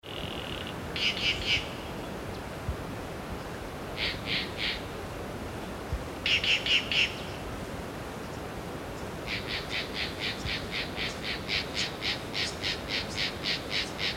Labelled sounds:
Inca Jay (Cyanocorax yncas)
- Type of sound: call
- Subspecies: longirostris
- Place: Zamora-Chinchipe: Reserva Tapichalaca, near Q. Cristopher Parson, Ecuador
- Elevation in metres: 2100
- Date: 2004-02-08 18:35
- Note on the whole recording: 2 birds. Clearing in tall humid forest